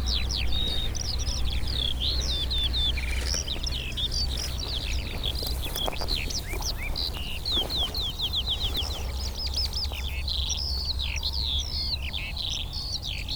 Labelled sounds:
Eurasian Skylark (Alauda arvensis)
- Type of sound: song